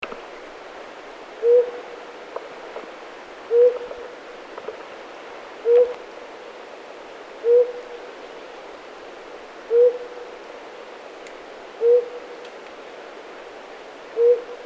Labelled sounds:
Flammulated Owl (Psiloscops flammeolus)
- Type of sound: call
- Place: Buckhorn Campground, San Gabriel Mountains, Los Angeles County, California, United States
- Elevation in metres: 2000
- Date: 2015-05-07 04:25